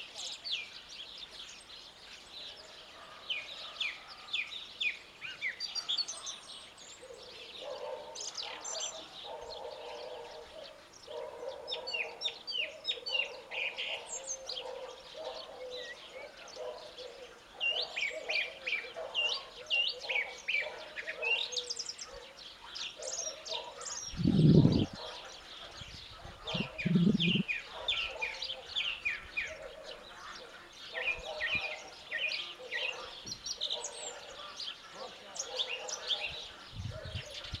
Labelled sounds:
Song Thrush (Turdus philomelos)
- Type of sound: song